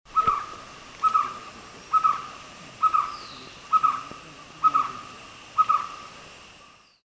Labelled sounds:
White-cheeked Barbet (Psilopogon viridis)
- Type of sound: call
- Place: Idukki, Kerala, India
- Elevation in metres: 1500
- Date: 2014-11-29 17:10